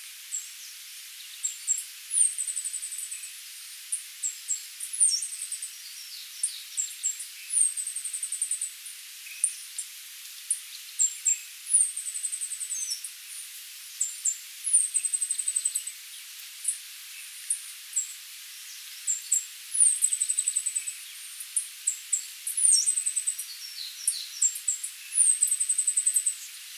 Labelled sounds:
Sao Francisco Sparrow (Arremon franciscanus)
- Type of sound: call